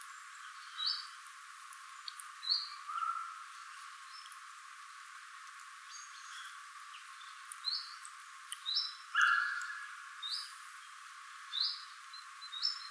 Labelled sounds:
Common Chiffchaff (Phylloscopus collybita)
- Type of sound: call
- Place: Bobingen / Schwettinger -in Bayern, Germany
- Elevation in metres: 516
- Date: 2018-09-28